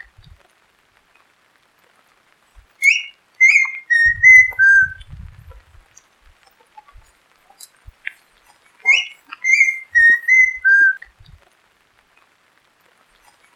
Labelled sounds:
Spotted Laughingthrush (Ianthocincla ocellata)
- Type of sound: song
- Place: Pangolakha WLS, East Sikkim, Sikkim, India
- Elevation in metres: 2500
- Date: 2019-09-30 13:03